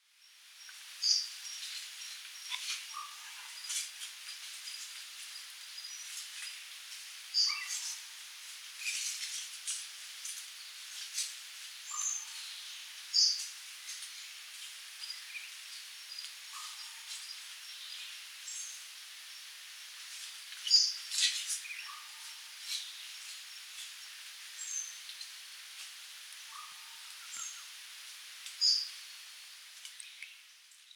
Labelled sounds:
Alström's Warbler (Phylloscopus soror)
- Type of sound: call
- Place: Konglor valley, Ban Gnang, Khammouane, Laos
- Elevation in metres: 200
- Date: 2022-12-28 08:45